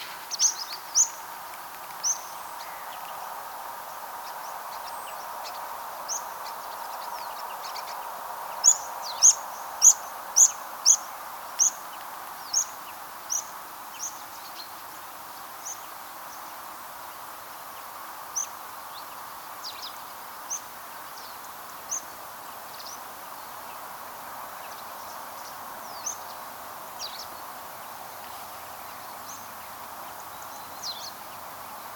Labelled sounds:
Water Pipit (Anthus spinoletta)
- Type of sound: call, flight call
- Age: adult
- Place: Zagreb, Grad Zagreb, Croatia
- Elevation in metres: 110
- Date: 2024-01-14 09:45